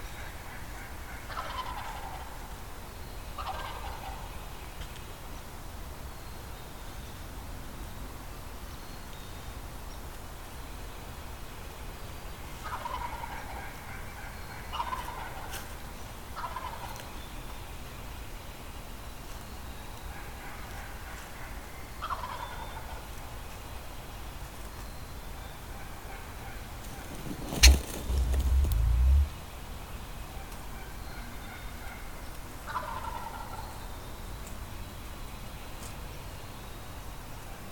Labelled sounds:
Wild Turkey (Meleagris gallopavo)
- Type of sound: song